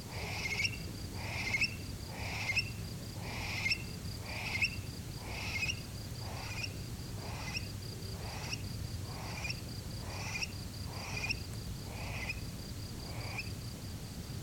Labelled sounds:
Eurasian Stone-curlew (Burhinus oedicnemus)
- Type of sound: song